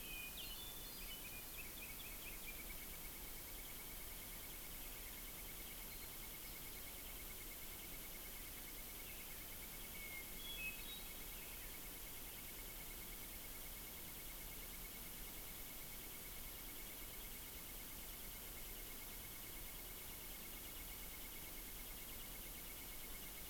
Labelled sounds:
Ruby-crowned Kinglet (Corthylio calendula)